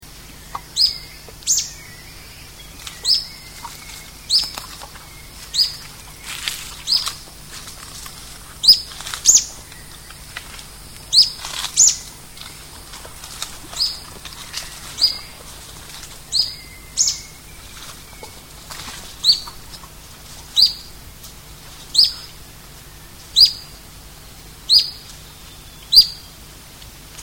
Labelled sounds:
Lesser Woodcreeper (Xiphorhynchus fuscus)
- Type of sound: call
- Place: Parque do Zizo, Sao Paulo State, Brazil
- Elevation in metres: 630
- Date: 2005-11-23 14:55
- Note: calling while having a large insect in its beak